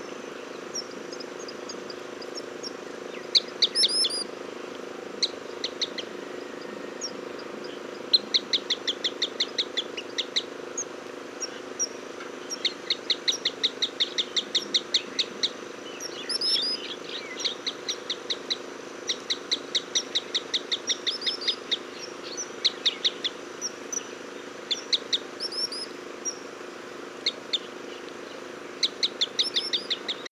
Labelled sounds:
Green Sandpiper (Tringa ochropus)
- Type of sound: call